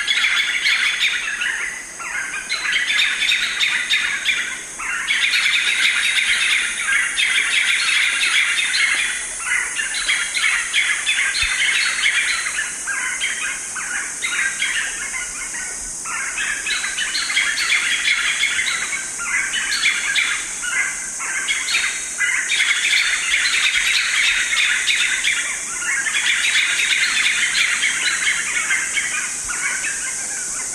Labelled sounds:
White-fronted Nunbird (Monasa morphoeus)
- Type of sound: song